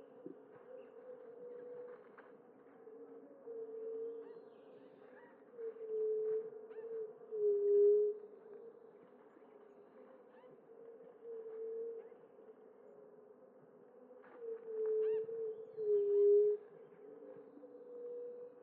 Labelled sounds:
White-tipped Dove (Leptotila verreauxi)
- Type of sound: song